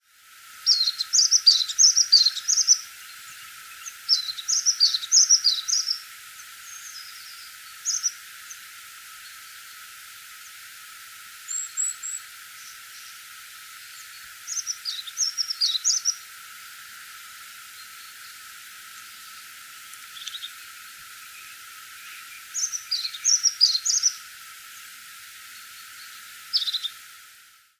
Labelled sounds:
European Crested Tit (Lophophanes cristatus)
- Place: Promenaden Ljungheden (near Gothenburg), Mölndal Municipality, Västra Götaland County, Sweden
- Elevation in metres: 80
- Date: 2022-03-29 07:53